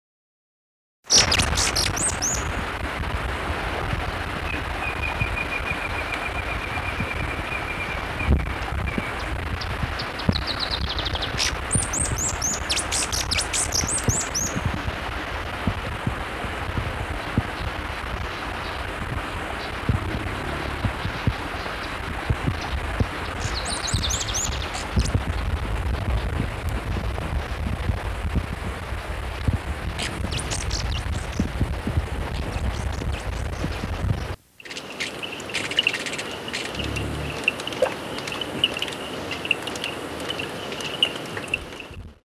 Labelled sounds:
Neblina Metaltail (Metallura odomae)
- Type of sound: call, calls
- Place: Zamora-Chinchipe: e-slope Cerro Toledo, Ecuador
- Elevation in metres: 3120
- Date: 1996-02-23 7:10